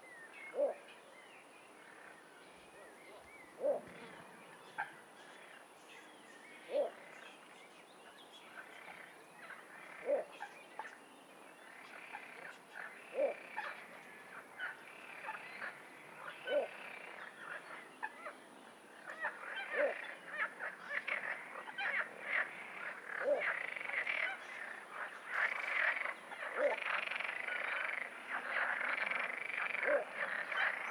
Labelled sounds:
Little Bittern (Ixobrychus minutus)
- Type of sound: song